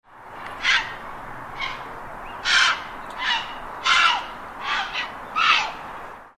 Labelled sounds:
Grey Heron (Ardea cinerea)
- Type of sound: call
- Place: Walthamstow Reservoirs, London, United Kingdom
- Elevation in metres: 5
- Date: 2010-02-07 15:57
- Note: Tree-nesting colony on reservoir island